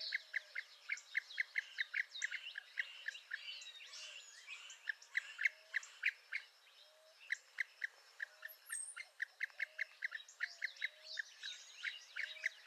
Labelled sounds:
Brown-crested Flycatcher (Myiarchus tyrannulus)